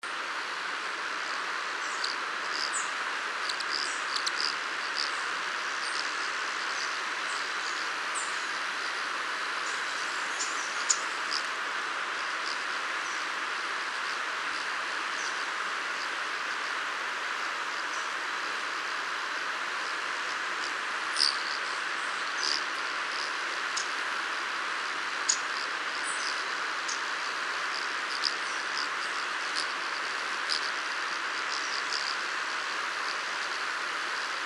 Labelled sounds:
Amethyst Woodstar (Calliphlox amethystina)
- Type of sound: wing whirring
- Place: Cock-of-the-Rock Lodge, San Pedro, Pilcopata Road, Dpto. Cusco, Peru
- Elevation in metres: 1400
- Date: 2018-05-23 16:47